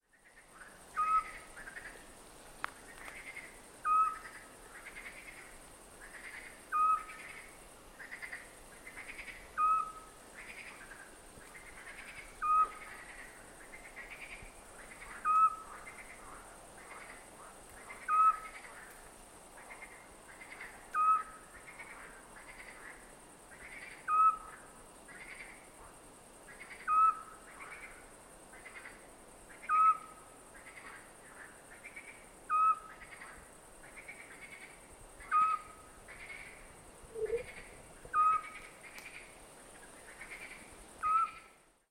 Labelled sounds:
Eurasian Scops Owl (Otus scops)
- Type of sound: call
- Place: Ashen grove, Almaty province, Kazakhstan
- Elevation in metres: 700
- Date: 2017-06-28 22:00
- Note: Seen well whilst singing from tall trees near lodge